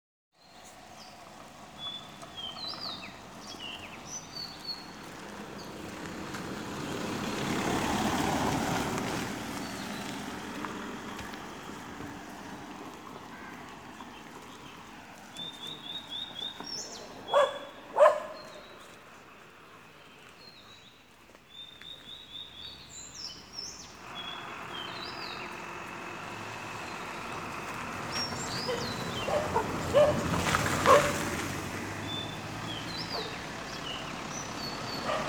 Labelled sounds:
White-bellied Blue Robin (Sholicola albiventris)
- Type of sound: song
- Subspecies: albiventris
- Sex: male
- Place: Kodaikanal, Dindigul, Tamil Nadu, India
- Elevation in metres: 2100
- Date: 2018-05-10 07:00